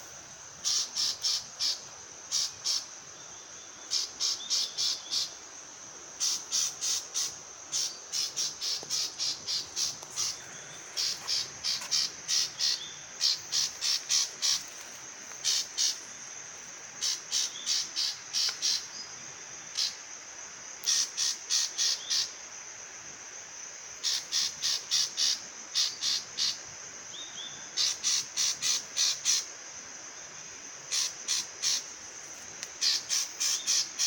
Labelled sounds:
Bay Wren (Cantorchilus nigricapillus)
- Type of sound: alarm call
- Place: El Valle de Antón, Coclé Province, Panama
- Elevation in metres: 600
- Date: 2021-06-12 17:59